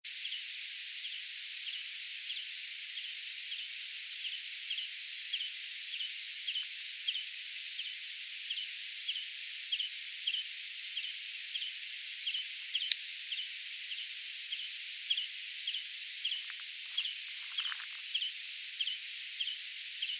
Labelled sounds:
European Greenfinch (Chloris chloris)
- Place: Alesanco, La Rioja, Spain
- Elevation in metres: 550
- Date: 2021-08-31 21:05
- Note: I thik it was flying over vineyards and stubbles fields